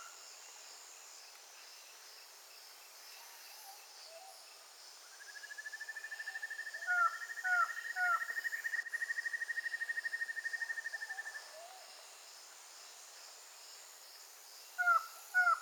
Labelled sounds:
White-shouldered Antshrike (Thamnophilus aethiops)
- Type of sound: song